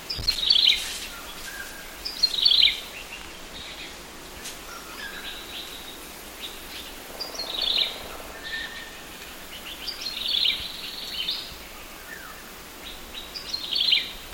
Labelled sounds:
Yellow-bellied Prinia (Prinia flaviventris)
- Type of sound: call
- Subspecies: rafflesi
- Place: Kuala Selangor, Selangor, Malaysia
- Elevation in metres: 20
- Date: 2014-07-24 09:30